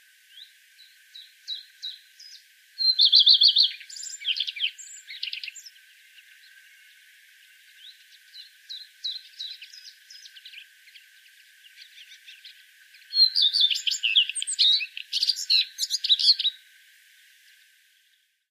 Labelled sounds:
Common Redstart (Phoenicurus phoenicurus)